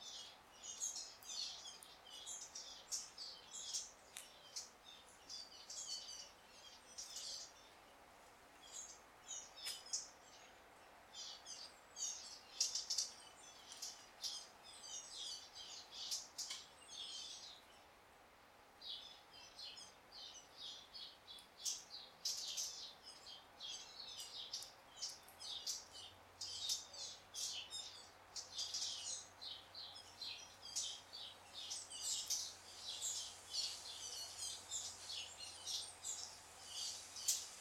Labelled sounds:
Eurasian Blackcap (Sylvia atricapilla)